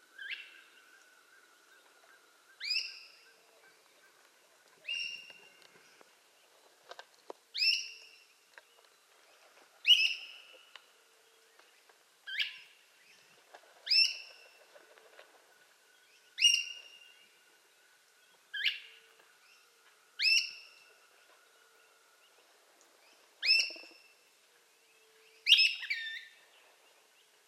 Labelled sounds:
Nutting's Flycatcher (Myiarchus nuttingi)